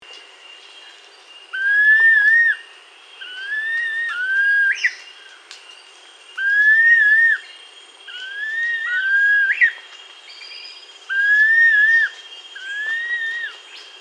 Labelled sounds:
Rufous-tailed Flatbill (Ramphotrigon ruficauda)
- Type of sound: call
- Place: Cristalino Jungle Lodge, MT, Brazil
- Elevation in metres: 250
- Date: 2009-09-14 10:00